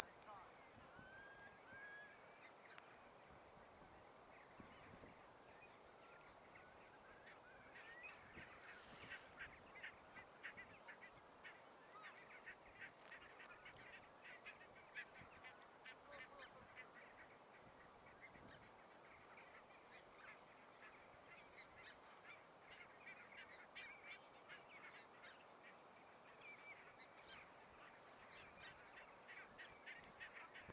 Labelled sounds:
Red-breasted Goose (Branta ruficollis)
- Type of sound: call
- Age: juvenile
- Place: Schiermonnikoog, Schiermonnikoog, Friesland, Netherlands
- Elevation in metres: 0
- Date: 2023-12-23 10:44